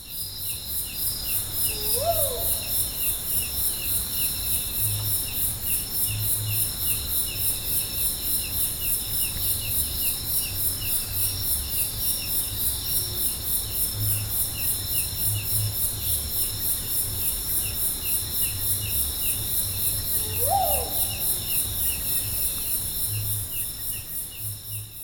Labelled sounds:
African Wood Owl (Strix woodfordii)
- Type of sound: song
- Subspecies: nuchalis
- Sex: male
- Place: Mabira Forest Reserve (The Rain Forest Lodge), Buikwe district, Uganda
- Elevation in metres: 1300
- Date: 2013-06-15 21:00
- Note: Calling twice in this recording